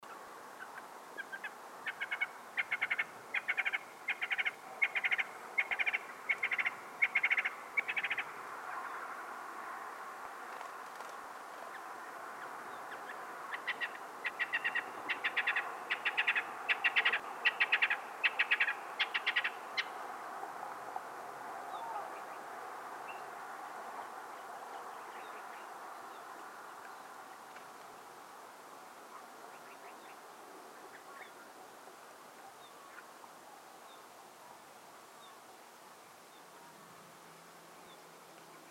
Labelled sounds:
Philby's Partridge (Alectoris philbyi)
- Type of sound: song
- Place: تنومة, Tanomah, Aseer Province, Saudi Arabia
- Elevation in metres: 2200
- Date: 2021-12-02 06:13